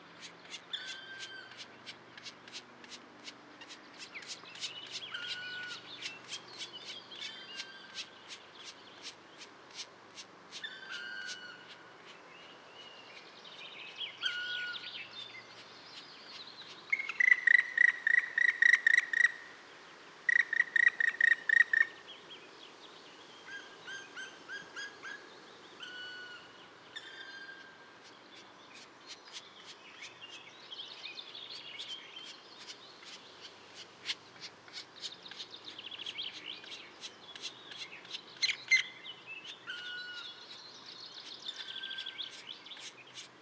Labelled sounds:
Black Woodpecker (Dryocopus martius)